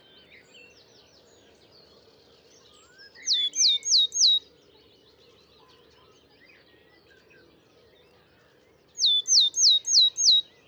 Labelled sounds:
Willow Tit (Poecile montanus)
- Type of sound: song